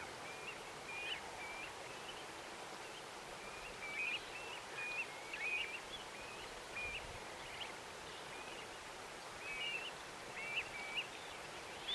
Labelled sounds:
Common Ringed Plover (Charadrius hiaticula)